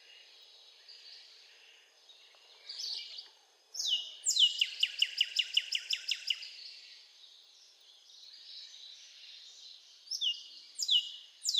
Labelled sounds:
Northern Cardinal (Cardinalis cardinalis)
- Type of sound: song